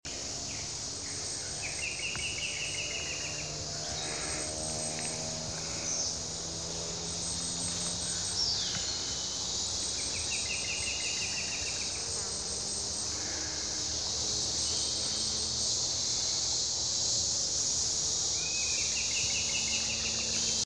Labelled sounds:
Dusky Antbird (Cercomacroides tyrannina)
- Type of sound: song
- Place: Summit Gardens, Panama
- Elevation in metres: 100
- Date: 2002-08-03